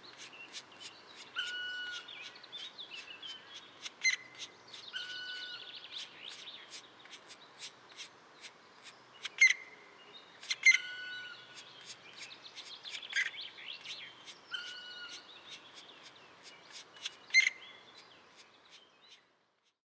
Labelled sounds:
Black Woodpecker (Dryocopus martius)